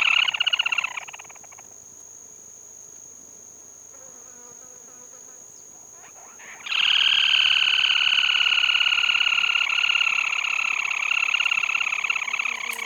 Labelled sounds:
Red-and-white Crake (Laterallus leucopyrrhus)
- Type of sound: call